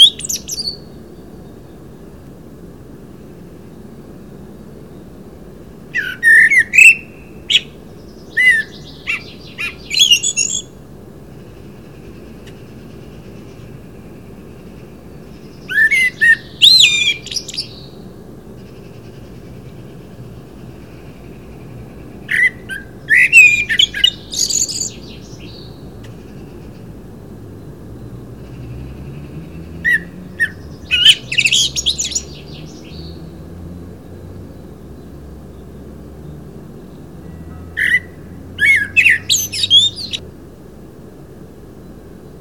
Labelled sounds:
Common Blackbird (Turdus merula)
- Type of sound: song